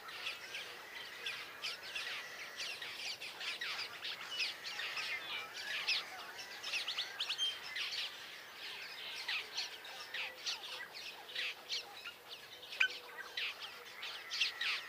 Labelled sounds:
Great-tailed Grackle (Quiscalus mexicanus)